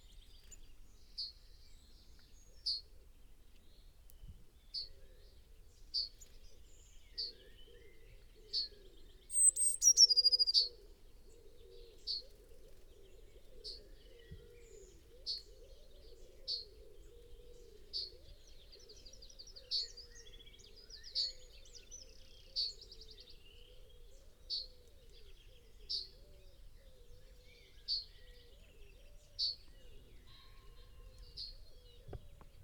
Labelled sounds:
Eurasian Blue Tit (Cyanistes caeruleus)
- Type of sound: song